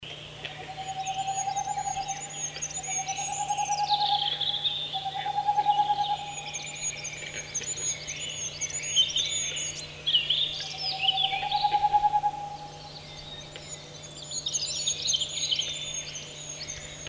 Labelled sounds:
Boreal Owl (Aegolius funereus)
- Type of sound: song
- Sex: male
- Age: adult
- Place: Comuna Dorna - Arini, Județul Suceava, Romania
- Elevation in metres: 1400
- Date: 2012-04-26 05:30
- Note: In the mating area of Tetrao urogallus sings Aegolius funereus